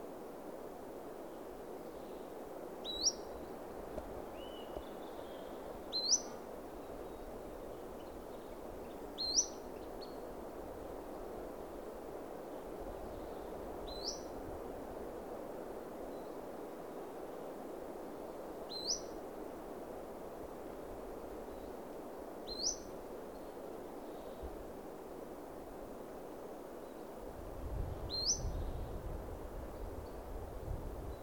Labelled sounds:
Pacific-slope Flycatcher (Empidonax difficilis)
- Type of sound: song